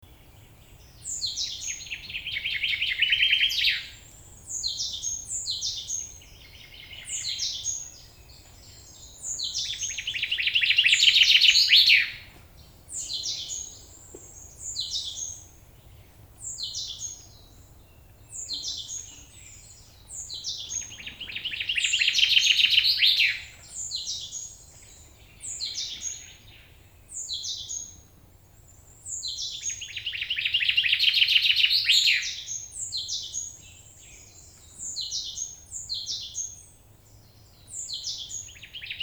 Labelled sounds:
Common Chaffinch (Fringilla coelebs)
- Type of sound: song
- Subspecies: canariensis
- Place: Valle de Güímar (near Candelaria), Santa Cruz de Tenerife, Canary Islands, Spain
- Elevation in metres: 1400
- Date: 2003-03-20 11:00